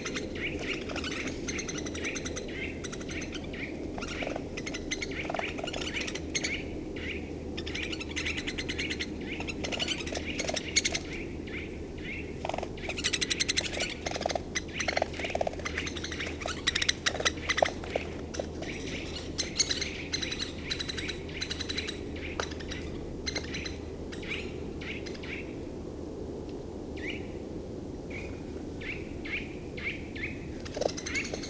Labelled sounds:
Lesser Spotted Woodpecker (Dryobates minor)